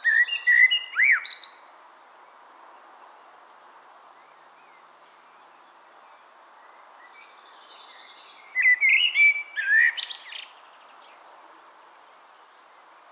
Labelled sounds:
Common Blackbird (Turdus merula)
- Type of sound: song